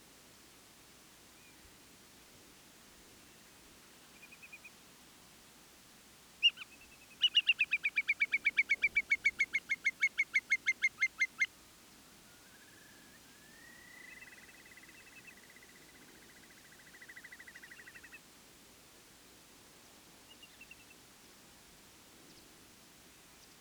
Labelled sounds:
Eurasian Whimbrel (Numenius phaeopus)